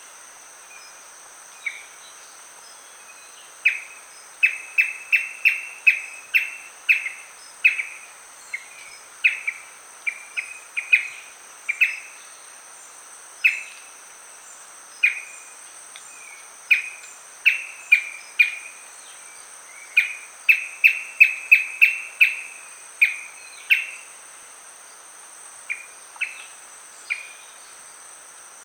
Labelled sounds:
Choco Sirystes (Sirystes albogriseus)
- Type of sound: call?